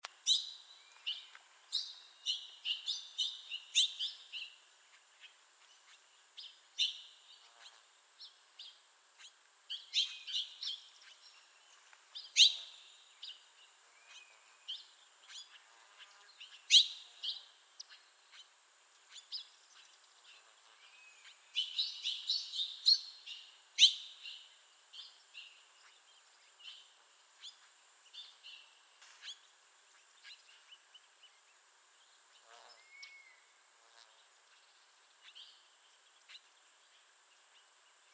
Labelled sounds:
Mexican Jay (Aphelocoma wollweberi)
- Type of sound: call
- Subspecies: wollweberi
- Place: Mesa El Campanero, Yécora, Sonora, Mexico
- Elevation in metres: 2000
- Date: 2019-07-29 10:23
- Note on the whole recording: small flock (about six) in upper Arroyo El Reparo; incl some soft little notes; interval shortened at 1:06 and 3:58